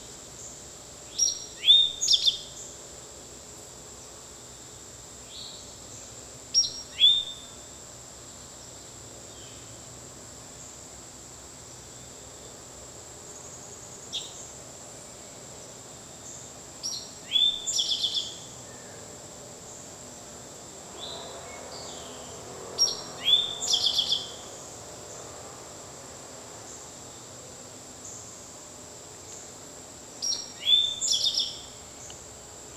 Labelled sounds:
Eastern Towhee (Pipilo erythrophthalmus)
- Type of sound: song